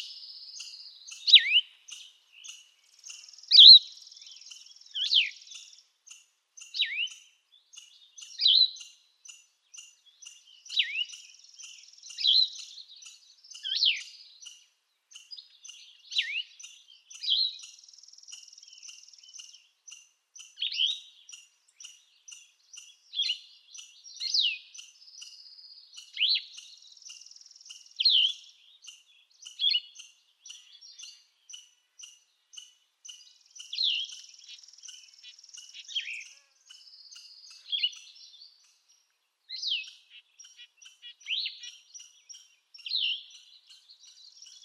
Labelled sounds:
Cassin's Vireo (Vireo cassinii)